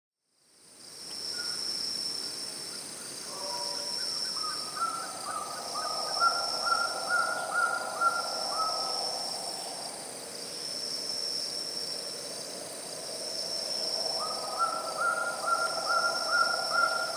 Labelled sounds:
Pale-vented Bush-hen (Amaurornis moluccana)
- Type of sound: song
- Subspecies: ruficrissa
- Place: Koombooloomba, Tablelands Regional, Queensland, Australia
- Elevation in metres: 700
- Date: 2020-01-19 02:00